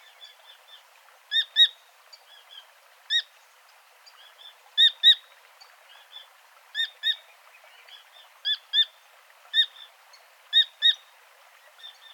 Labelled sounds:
Mouse-colored Tapaculo (Scytalopus speluncae)
- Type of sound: call